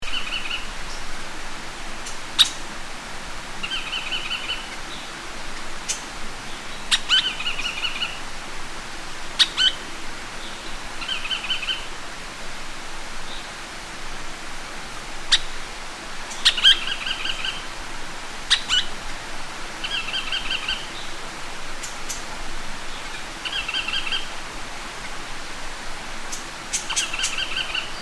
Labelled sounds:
White-eyed Foliage-gleaner (Automolus leucophthalmus)
- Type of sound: call
- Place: RPPN Prima Luna, Nova Trento, Santa Catarina, Brazil
- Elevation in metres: 300
- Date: 2014-01-12 07:30